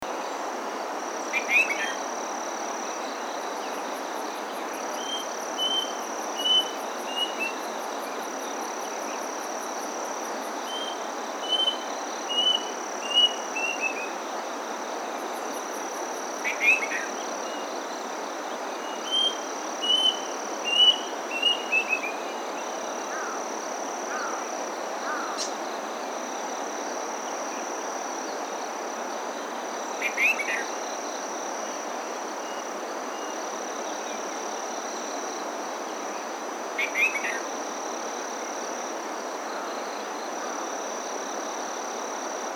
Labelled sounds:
Red-vented Bulbul (Pycnonotus cafer)
- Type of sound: song
- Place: Mishmi Hills, nr Roing town, Arunachal Pradesh, India
- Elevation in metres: 600
- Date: 2013-04-13 06:00